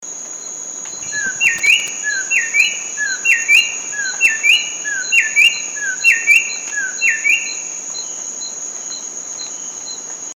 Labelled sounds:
Stripe-breasted Wren (Cantorchilus thoracicus)
- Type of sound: song
- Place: Las Heliconias Lodge, Volcan Tenorio, Alajuela, Costa Rica
- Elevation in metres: 550
- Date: 2019-07-17 07:00